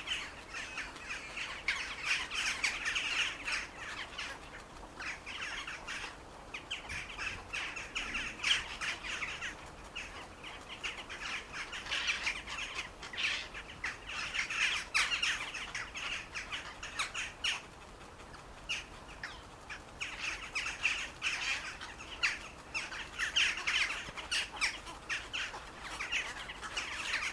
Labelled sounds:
Western Jackdaw (Coloeus monedula)
- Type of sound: call